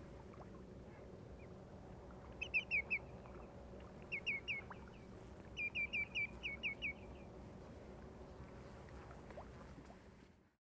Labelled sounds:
Common Greenshank (Tringa nebularia)
- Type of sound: call